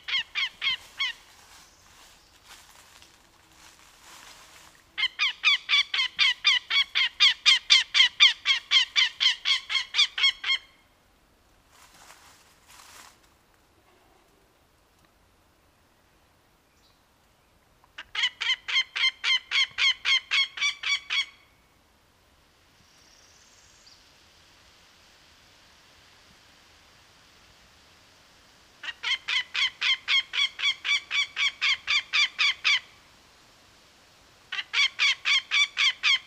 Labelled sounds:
Northern Goshawk (Accipiter gentilis)
- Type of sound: call